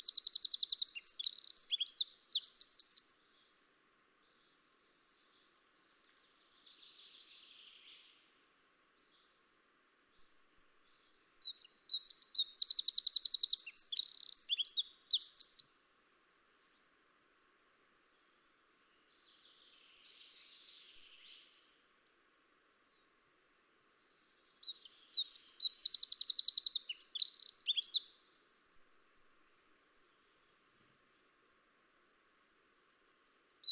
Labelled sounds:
Eurasian Wren (Troglodytes troglodytes)
- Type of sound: song